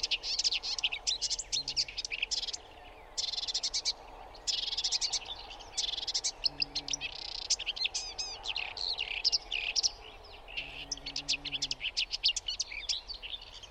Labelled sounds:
Marsh Warbler (Acrocephalus palustris)
- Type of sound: song